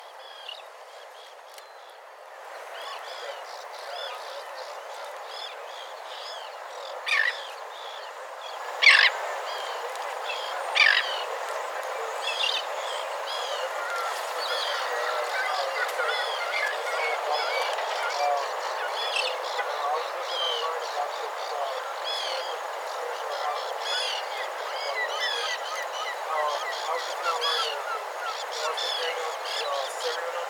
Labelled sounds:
Common Tern (Sterna hirundo)
- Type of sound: call
- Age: juvenile
- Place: Keyport, Monmouth County, New Jersey, United States
- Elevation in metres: 10
- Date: 2020-08-29 14:30
- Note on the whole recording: Bayfront